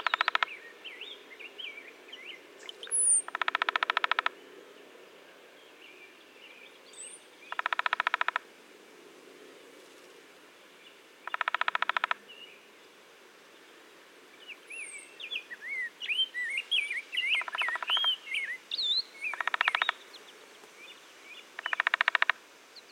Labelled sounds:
Downy Woodpecker (Dryobates pubescens)
- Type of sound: drumming